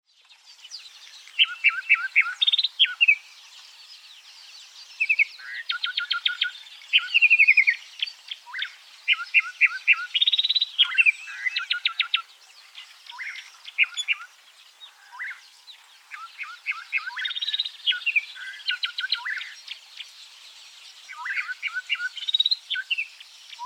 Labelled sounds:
Grey-capped Warbler (Eminia lepida)
- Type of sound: song
- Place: East part of Queen Elizabeth National Park, Uganda
- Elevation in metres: 950
- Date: 2015-03-03 08:15